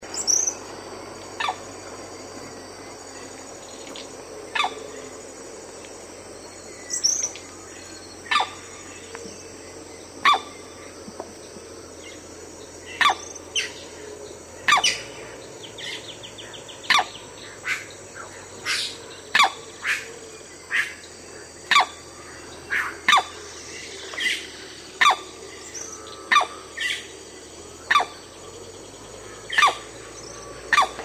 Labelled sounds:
Limpkin (Aramus guarauna)
- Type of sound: call
- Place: Miranda, MS. Refúgio da Ilha, Brazil
- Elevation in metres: 110
- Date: 2013-10-11 17:50
- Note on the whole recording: flooded farmland - perched in cecropia